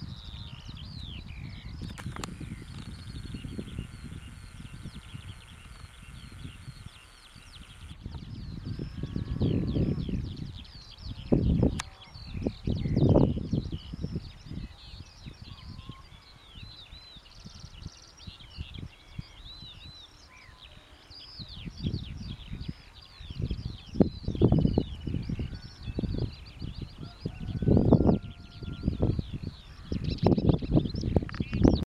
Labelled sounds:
Eurasian Skylark (Alauda arvensis)